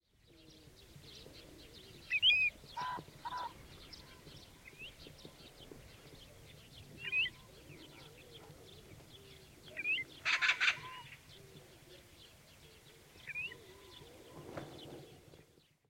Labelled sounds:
Pacific Golden Plover (Pluvialis fulva)
- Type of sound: flight call
- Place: Muraviovka Park, Russian Federation
- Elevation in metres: 120
- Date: 2016-05-15 14:29